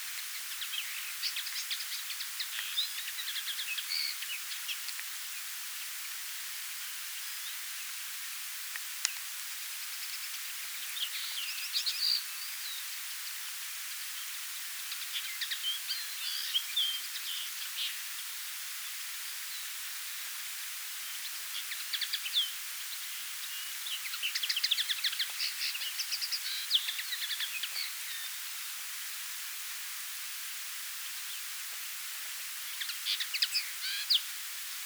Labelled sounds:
Common Linnet (Linaria cannabina)
- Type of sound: call, song
- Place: Iraklio, Crete, Crete Region, Greece
- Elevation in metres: 1000
- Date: 2018-01-29 07:55